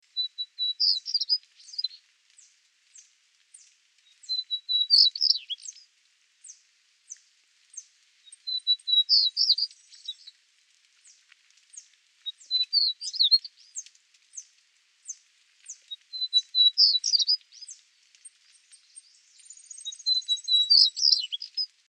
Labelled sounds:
White-bellied Redstart (Luscinia phaenicuroides)
- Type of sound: song
- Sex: male
- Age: adult
- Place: Hubei Province Shennong Jia NR, China
- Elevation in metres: 2400
- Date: 2021-05-16 10:13
- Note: in rain